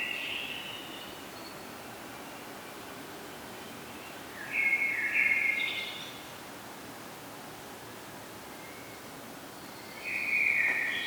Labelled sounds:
Common Blackbird (Turdus merula)
- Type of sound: song